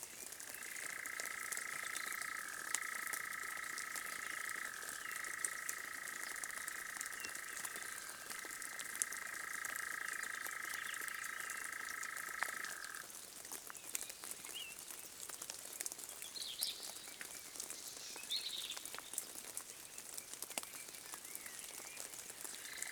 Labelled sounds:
European Nightjar (Caprimulgus europaeus)
- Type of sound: song